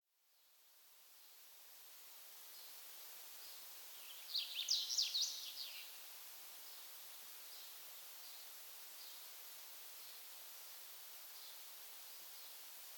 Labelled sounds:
Striolated Bunting (Emberiza striolata)
- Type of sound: song
- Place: Wadi Shis, Oman
- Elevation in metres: 320
- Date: 2022-02-14 07:30